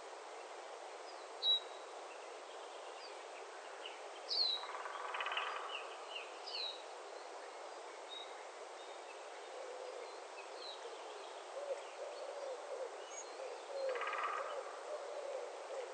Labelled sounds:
Great Spotted Woodpecker (Dendrocopos major)